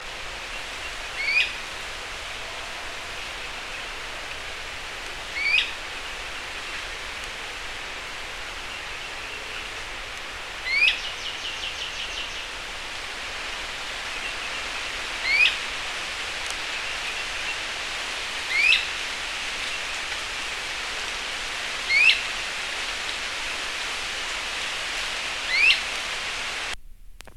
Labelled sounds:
Great Crested Flycatcher (Myiarchus crinitus)
- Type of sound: call
- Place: Bonampak, Chiapas, Mexico
- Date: 2003-04-09 10:00
- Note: ID certainty 90%. (Archiv. tape 163 side A track 32 seq. A)